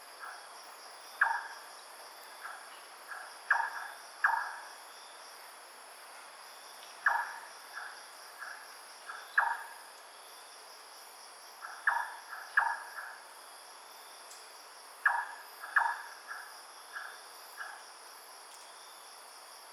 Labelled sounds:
Large-tailed Nightjar (Caprimulgus macrurus)
- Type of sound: song